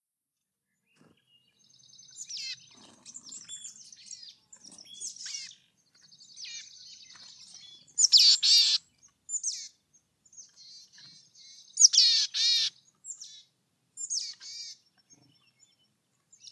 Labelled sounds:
Boreal Chickadee (Poecile hudsonicus)
- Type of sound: call
- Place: Yukon, Unorganized (near Beaver Creek), Yukon, Yukon Territory, Canada
- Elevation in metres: 700
- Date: 2017-06-10 7:30